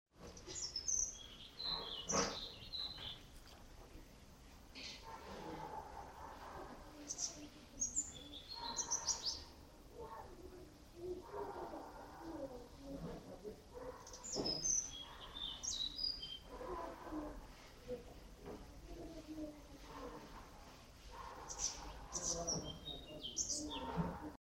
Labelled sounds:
Pale-chinned Blue Flycatcher (Cyornis poliogenys)
- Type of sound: call, song
- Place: Daunne, Nawalparasi, Nepal
- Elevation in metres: 650
- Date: 2017-03-17 05:31